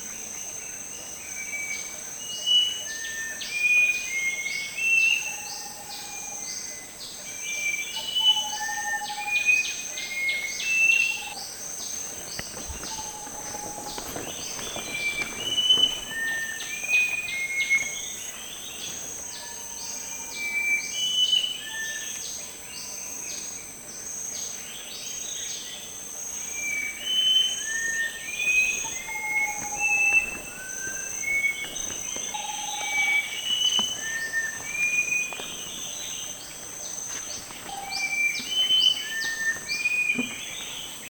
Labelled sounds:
Sooty-capped Babbler (Malacopteron affine)
- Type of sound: song